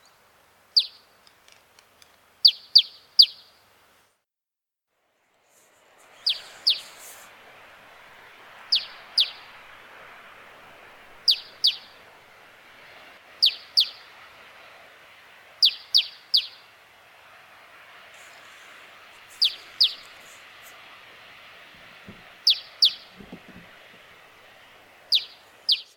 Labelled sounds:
Malachite Sunbird (Nectarinia famosa)
- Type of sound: call
- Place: Overstrand Local Municipality (near De Kelders), Overberg District Municipality, Western Cape, South Africa
- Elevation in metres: 30
- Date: 2020-03-07 08:30
- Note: - Rode Video Mix ME on iPhone - Noisereduction